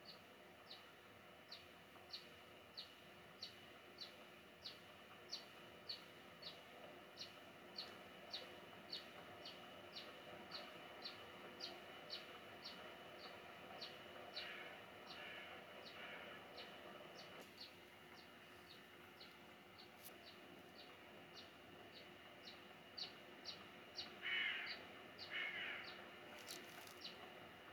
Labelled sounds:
Eastern Bonelli's Warbler (Phylloscopus orientalis)
- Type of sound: call